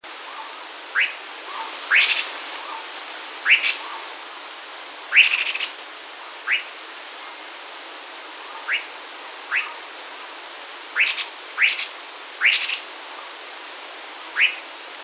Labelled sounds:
Coral-billed Scimitar Babbler (Pomatorhinus ferruginosus)
- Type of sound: song
- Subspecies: orientalis
- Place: Tam Dao, Vietnam
- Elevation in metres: 1100
- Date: 2009-03-11